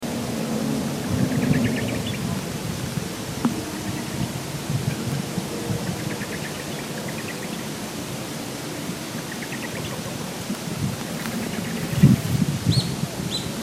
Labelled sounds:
Buff-collared Nightjar (Antrostomus ridgwayi)
- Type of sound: song
- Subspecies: ridgwayi
- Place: Zona arqueológica de Xochicalco, Morelos, Mexico
- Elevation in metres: 1300
- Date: 2018-03-04 06:15